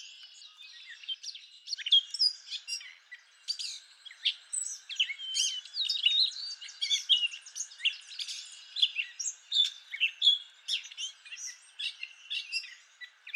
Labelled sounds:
Grey Catbird (Dumetella carolinensis)